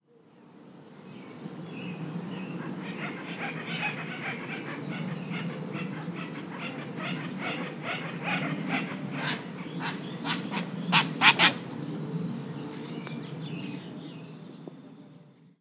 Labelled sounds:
Acorn Woodpecker (Melanerpes formicivorus)
- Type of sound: call
- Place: California (near Santa Margarita), San Luis Obispo County, California, United States
- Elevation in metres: 440
- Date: 2017-06-18 7:27
- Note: The last 7 call notes are quite scratchy/noisy compared to the beginning. (ME 62 Sennheiser, 24’ Roché Parabola, PMD 661 Marantz)